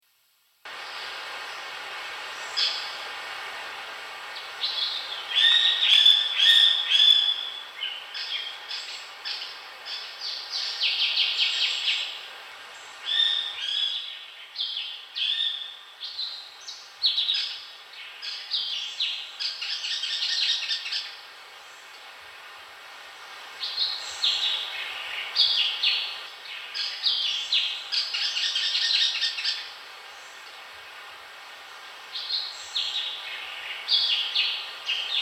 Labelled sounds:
Pale-headed Woodpecker (Gecinulus grantia)
- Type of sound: call, song
- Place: Cat Tien National Park, Cochinchina, Vietnam
- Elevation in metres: 100